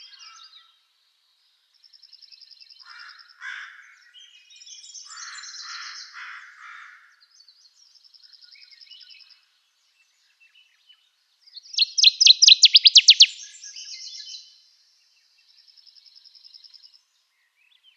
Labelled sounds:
Northern Waterthrush (Parkesia noveboracensis)
- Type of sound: song